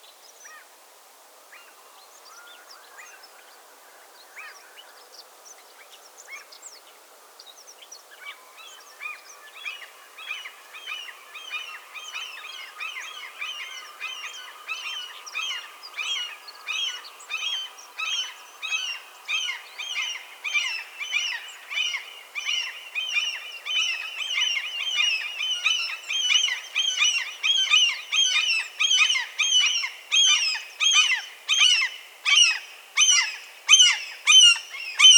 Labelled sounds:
Common Gull (Larus canus)
- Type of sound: call
- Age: adult
- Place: Straumsbukta SNI, Norway
- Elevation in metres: 10
- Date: 2021-04-25 06:00